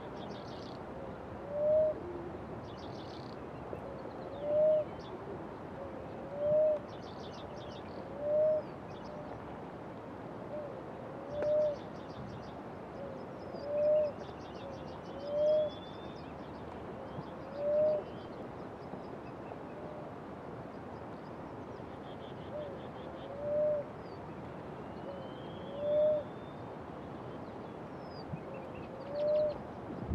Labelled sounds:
Namaqua Dove (Oena capensis)
- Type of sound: call
- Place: Aberdeen Plain, Western District, Eastern Cape, South Africa
- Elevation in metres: 480
- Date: 2018-11-04 10:30
- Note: Bird seen calling from the top of a large bush in a drainage line in the southern Karoo in spring